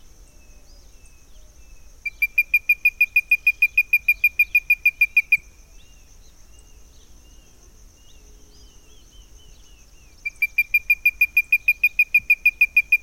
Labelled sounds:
Olive-crowned Crescentchest (Melanopareia maximiliani)
- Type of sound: song